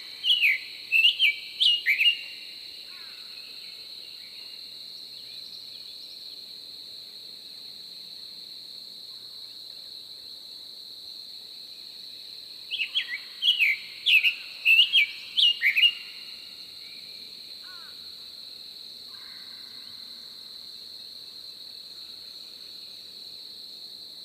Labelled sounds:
Summer Tanager (Piranga rubra)
- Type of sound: song